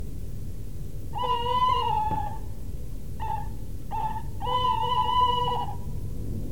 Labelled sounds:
Tawny Owl (Strix aluco)
- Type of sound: call
- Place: Great Britain (near Reighton Gap), North Yorkshire, England, United Kingdom
- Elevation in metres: 50
- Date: 2021-03-08 02:00